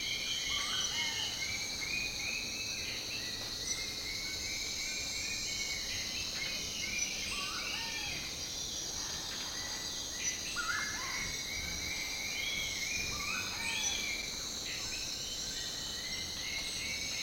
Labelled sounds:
Scaly-breasted Woodpecker (Celeus grammicus)
- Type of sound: song